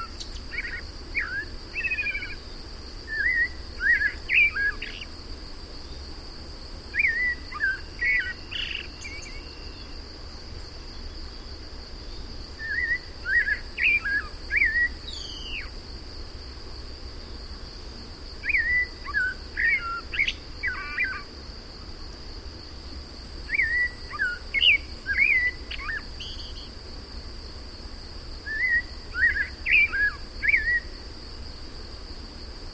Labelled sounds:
Rufous-backed Thrush (Turdus rufopalliatus)
- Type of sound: song